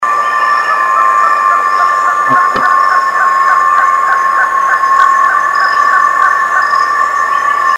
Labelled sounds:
White-collared Kite (Leptodon forbesi)
- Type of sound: song
- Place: Engenho Cachoeira Linda, Barreiros, Pernambuco, Brazil
- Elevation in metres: 50
- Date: 2006-01-28 05:00